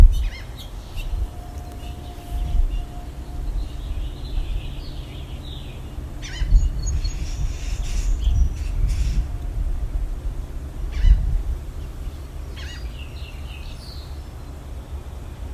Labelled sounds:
Laughing Gull (Leucophaeus atricilla)
- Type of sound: call
- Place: Long Beach Island, New Jersey, United States
- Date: 2018-06-17 07:15